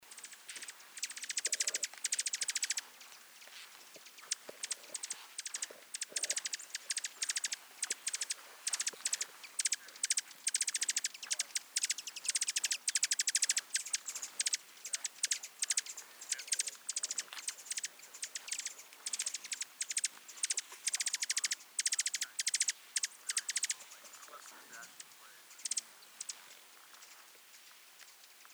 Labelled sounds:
Peruvian Sheartail (Thaumastura cora)
- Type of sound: call
- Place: Lomas de Lachay, Lima, Peru
- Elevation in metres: 150
- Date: 2013-12-12 08:30
- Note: Foraging calls from a subadult male-plumaged bird in a blooming mass of Nicotinia near the entrance hut. Hundreds of hummingbirds of three species present here